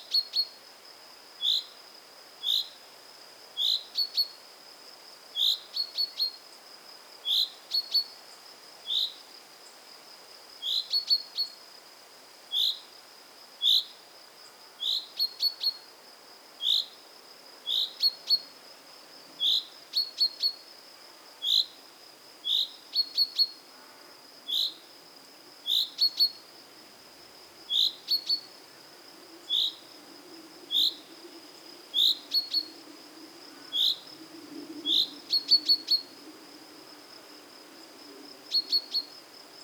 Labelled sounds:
Common Chaffinch (Fringilla coelebs)